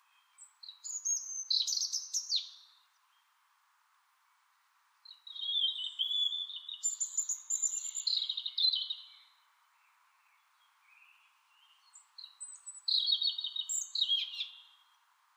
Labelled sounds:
European Robin (Erithacus rubecula)
- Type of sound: song
- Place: Oder-Spree (near Spreenhagen), Brandenburg, Germany
- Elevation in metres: 40
- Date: 2022-07-03 03:48